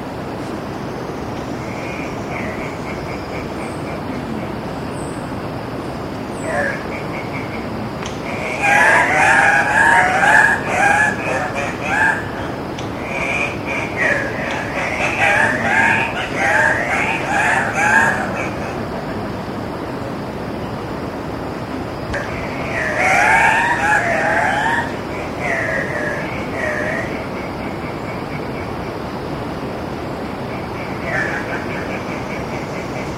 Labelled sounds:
Andean Cock-of-the-rock (Rupicola peruvianus)
- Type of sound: calling at lek